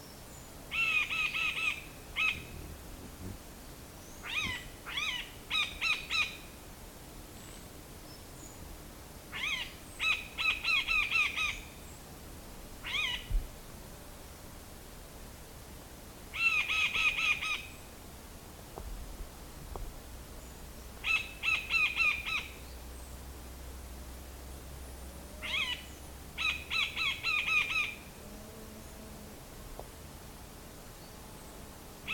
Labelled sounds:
Southern Mountain Cacique (Cacicus chrysonotus)